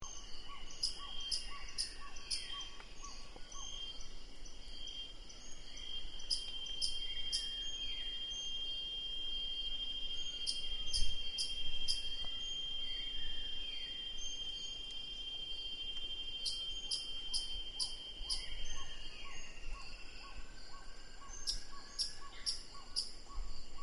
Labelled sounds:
Zimmer's Flatbill (Tolmomyias assimilis)
- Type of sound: call
- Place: Brazil Cristalino Jungle Lodge, MT, Brazil
- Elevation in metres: 260
- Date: 2011-10-02 07:01